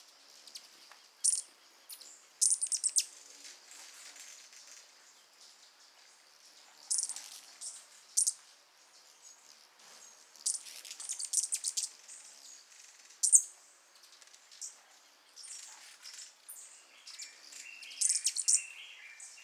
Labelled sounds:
Lesser Violetear (Colibri cyanotus)
- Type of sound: call, flight call
- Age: adult
- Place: Rogitama, Cundinamarca, Colombia
- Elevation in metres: 2500
- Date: 2023-03-12 05:57